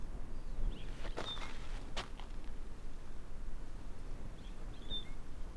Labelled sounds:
Mourning Sierra Finch (Rhopospina fruticeti)
- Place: Cachi Department, Salta Province, Argentina
- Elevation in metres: 2800
- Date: 2022-12-22 16:00